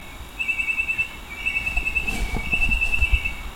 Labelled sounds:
Noisy Miner (Manorina melanocephala)
- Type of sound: call
- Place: Starkey St At Violet St (near Forestville), New South Wales, Australia
- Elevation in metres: 130
- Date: 2015-08-11 06:00
- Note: Apologies for the normalised recording as the original amplitude was too low